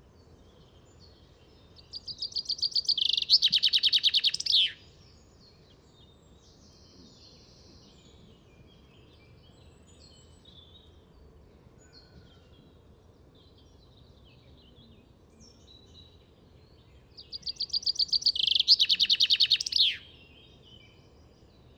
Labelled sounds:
Common Chaffinch (Fringilla coelebs)
- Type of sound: song